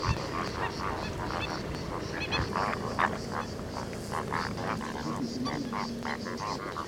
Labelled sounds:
Greater Flamingo (Phoenicopterus roseus)
- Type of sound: call
- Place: Bages, Aude, Occitanie, France
- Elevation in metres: 0
- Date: 2020-07-21 19:00